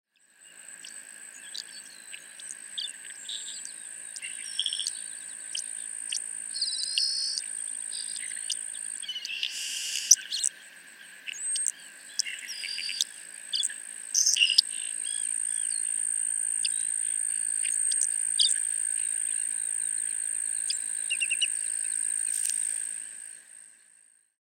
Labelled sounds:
Saltmarsh Sparrow (Ammospiza caudacuta)
- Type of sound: song
- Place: Plum Island, Newbury, Essex County, Massachusetts, United States
- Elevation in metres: 15
- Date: 2018-07-23 08:30